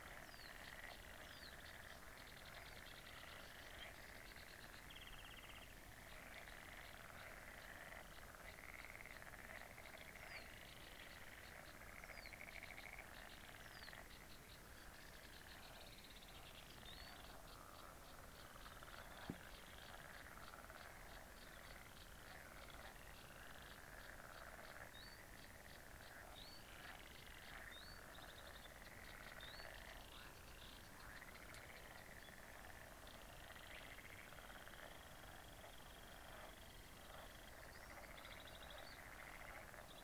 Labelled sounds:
Baillon's Crake (Zapornia pusilla)
- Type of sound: song
- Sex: male
- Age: adult
- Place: Arrondissement d'Abbeville (near Port-le-Grand), Somme, Hauts-de-France, France
- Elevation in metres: 0
- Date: 2021-07-01 03:22
- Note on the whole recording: There are three differents singing males of Baillon's Crake on this recording. Five singing males where detected this night on this site (See my others recording of Baillon's Crake for this date and night). There is also one singing male of Spotted Crake (see my specifics Spotted Crake recordings for this night)